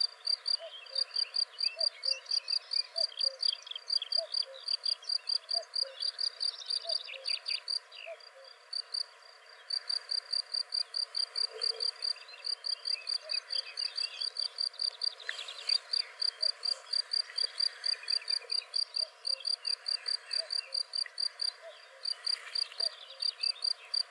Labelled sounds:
Field Cricket (Gryllus campestris)
- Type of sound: song